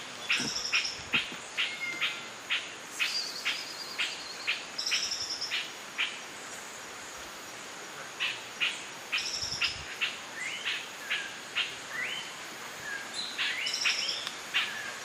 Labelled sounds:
Swallow-winged Puffbird (Chelidoptera tenebrosa)
- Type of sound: song
- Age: adult
- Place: Monte Alegre Rio Paranã-Comunidade Sucuri-Bocão, Brazil
- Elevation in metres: 340
- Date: 2023-04-11 9:52
- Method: in the hand